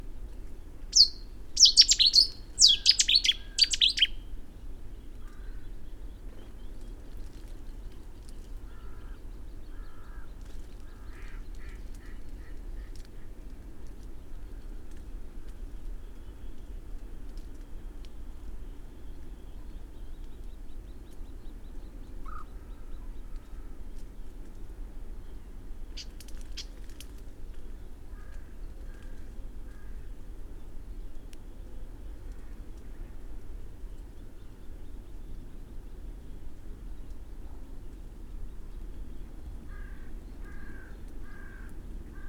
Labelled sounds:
Cetti's Warbler (Cettia cetti)
- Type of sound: song
- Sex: male
- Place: Suffolk Coastal District, Suffolk, England, United Kingdom
- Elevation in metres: 0
- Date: 2012-09-09 07:24
- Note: Cetti's warbler song ... not filtered ... parabolic ... one burst of song